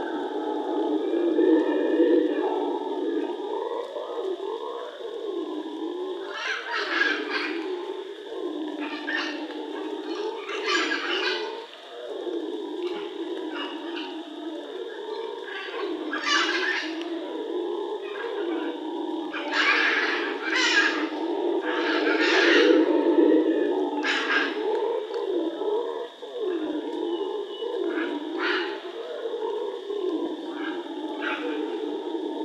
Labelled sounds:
Blue-and-yellow Macaw (Ara ararauna)
- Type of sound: call